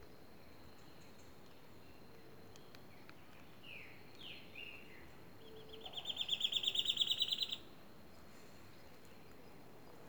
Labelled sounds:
Rufous Gnateater (Conopophaga lineata)
- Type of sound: song
- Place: PP Cañadon de Profundidad, Argentina
- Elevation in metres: 150
- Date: 2016-09-24 09:30
- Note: Individuo registrado mientras recorría el sotobosque al costado de uno de los senderos de PP Cañadón de Profundidad